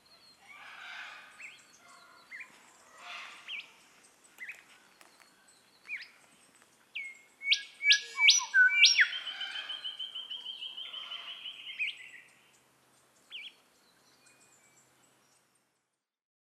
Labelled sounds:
Rufous Whistler (Pachycephala rufiventris)
- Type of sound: song